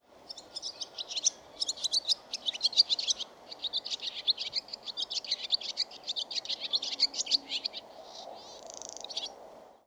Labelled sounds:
Barn Swallow (Hirundo rustica)
- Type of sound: flight call
- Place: Ängsbacka, Umeå Municipality, Västerbottens län, Sweden
- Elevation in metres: 0
- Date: 2019-08-13 08:00